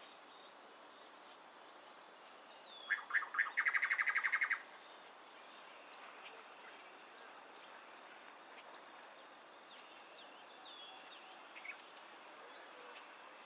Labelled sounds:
Lesser Swamp Warbler (Acrocephalus gracilirostris)
- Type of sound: song